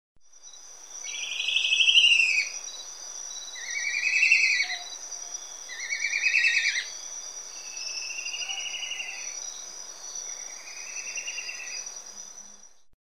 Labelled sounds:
Spotted Woodcreeper (Xiphorhynchus erythropygius)
- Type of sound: song
- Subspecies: aequatorialis
- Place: Santo Domingo: 'Tinalandia', Ecuador
- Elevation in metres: 800
- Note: Moore et al. 2013: Bird Sounds of Ecuador DVD. 2 birds